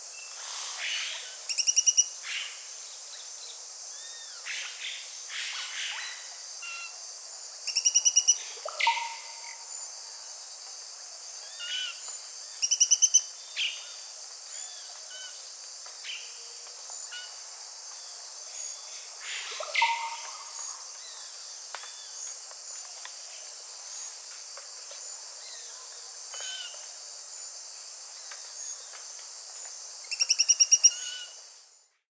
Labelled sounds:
Ferruginous Pygmy Owl (Glaucidium brasilianum)
- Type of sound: call
- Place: Reserva Natural Palmarí, Rio Javarí, AM, Brazil
- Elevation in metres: 80
- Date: 2018-10-12 17:30